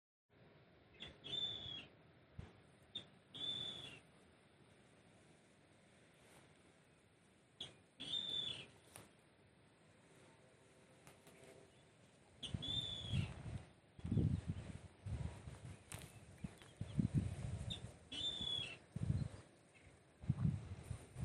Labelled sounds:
Water Rail (Rallus aquaticus)
- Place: Ferrol (near Valdoviño), A Coruña, Galicia, Spain
- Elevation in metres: 2
- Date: 2021-06-01 20:44